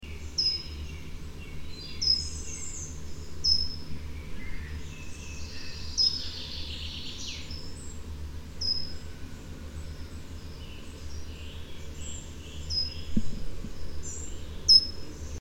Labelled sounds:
Short-toed Treecreeper (Certhia brachydactyla)
- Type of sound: call
- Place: Pouzols, Hérault, Languedoc-Roussillon, France
- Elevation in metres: 40
- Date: 2013-05-20 08:00